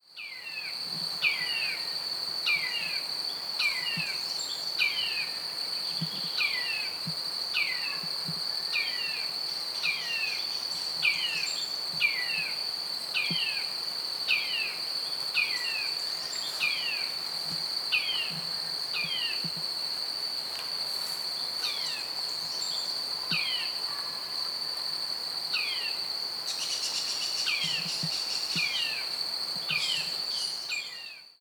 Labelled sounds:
Moustached Wren (Pheugopedius genibarbis)
- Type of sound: song
- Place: Florida, Santa Cruz, Bolivia
- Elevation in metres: 1000
- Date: 2015-08-27 11:00